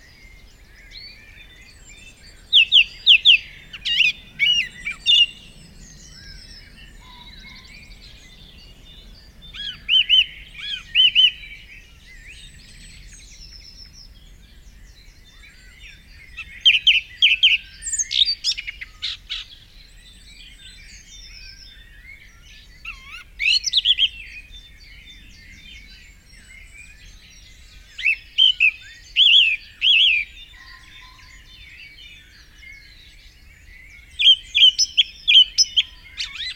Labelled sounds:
Song Thrush (Turdus philomelos)
- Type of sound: song